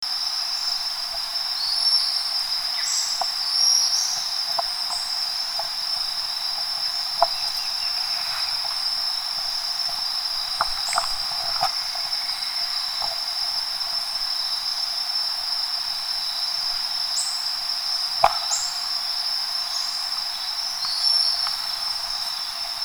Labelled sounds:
Double-toothed Kite (Harpagus bidentatus)
- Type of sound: song
- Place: Estação Veracel, Porto Seguro, Bahia, Brazil
- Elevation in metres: 80
- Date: 2018-08-13 06:00